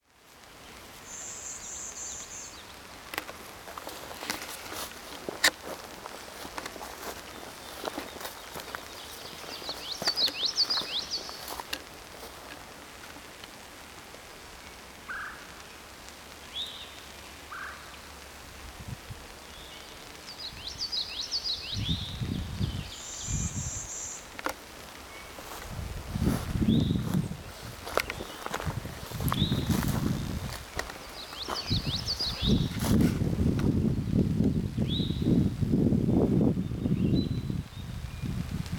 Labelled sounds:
Golden-winged Warbler (Vermivora chrysoptera)
- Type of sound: song
- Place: Pennsylvania (near Orrstown), Franklin County, Pennsylvania, United States
- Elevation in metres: 300
- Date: 2013-05-06 10:12